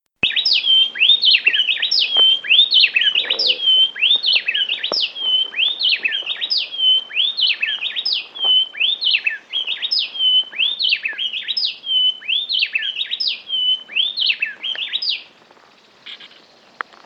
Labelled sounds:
Speckle-breasted Wren (Pheugopedius sclateri)
- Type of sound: song
- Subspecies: sclateri
- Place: Tamborapa, Cajamarca, Peru
- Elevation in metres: 500
- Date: 2013-08-04 07:30